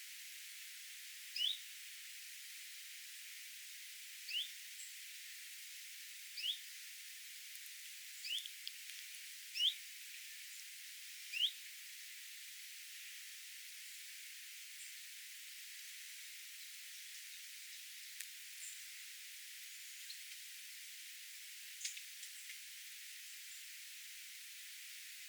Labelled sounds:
Common Chiffchaff (Phylloscopus collybita)
- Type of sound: call